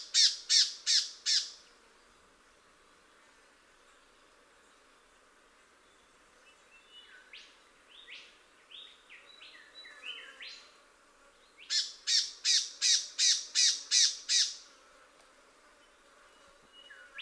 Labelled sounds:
Rufous Scrubbird (Atrichornis rufescens)
- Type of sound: song